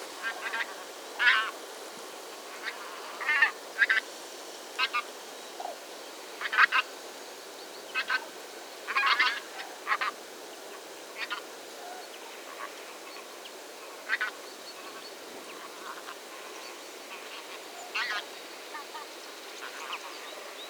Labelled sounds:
Taiga Bean Goose (Anser fabalis)
- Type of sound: call, flight call
- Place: Sobibór, włodawski, lubelskie, Poland
- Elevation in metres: 170
- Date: 2019-03-17 09:00